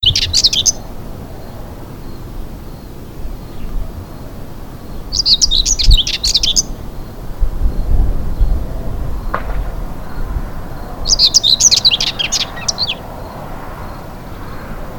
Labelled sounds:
Common Whitethroat (Curruca communis)
- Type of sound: song
- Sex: male
- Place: Yahyalı, Yahyalı, Kayseri, Turkey
- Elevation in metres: 1200
- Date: 2018-05-09 15:30